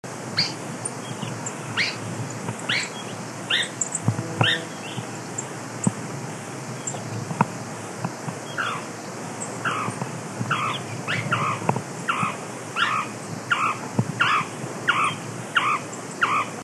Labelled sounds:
Puna Tapaculo (Scytalopus simonsi)
- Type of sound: duet
- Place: Cochabamba: between Cerro Pucar Pata and Cerro Khora Pampa, Ayopaya range, Bolivia
- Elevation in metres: 3400
- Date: 1997-10-21 17:40
- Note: The calls were made by a female. Songs by males. Ref: NK CLXVIIA 60-91. Score for calls